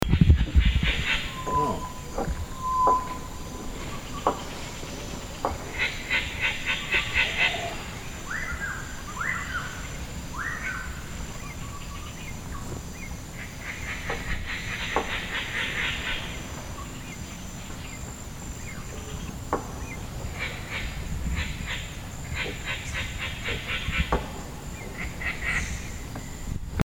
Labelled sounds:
Bornean Black Magpie (Platysmurus aterrimus)
- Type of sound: call
- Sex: female, male
- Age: adult
- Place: Kinabatangan District (near Kinabatangan), Bahagian Sandakan, Sabah, Malaysia
- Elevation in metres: 10
- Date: 2022-05-27 07:00